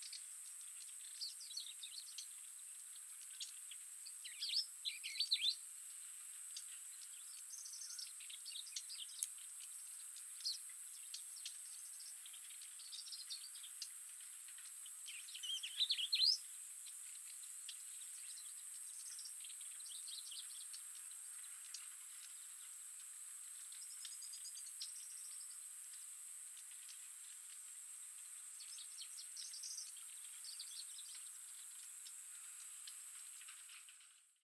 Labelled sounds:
Pallas's Grasshopper Warbler (Helopsaltes certhiola)